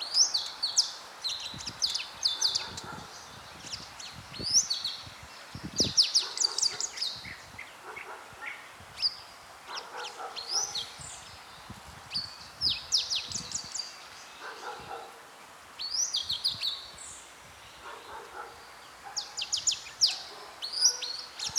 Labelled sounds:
African Pied Wagtail (Motacilla aguimp)
- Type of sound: song